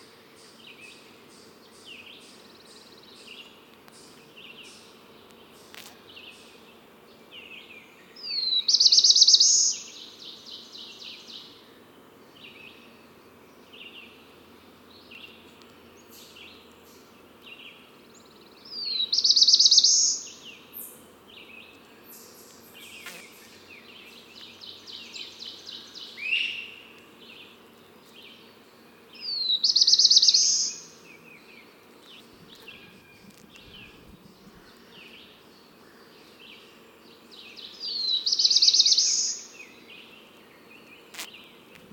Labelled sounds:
Black-throated Blue Warbler (Setophaga caerulescens)
- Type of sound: song